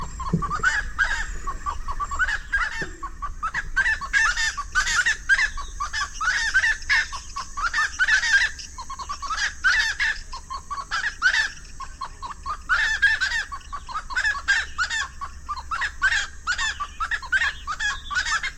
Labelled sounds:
Russet-naped Wood Rail (Aramides albiventris)
- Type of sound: song
- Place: Minatitlán, Minatitlán, Veracruz, Mexico
- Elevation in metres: 10
- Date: 2015-07-14 20:00
- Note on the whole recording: twilight call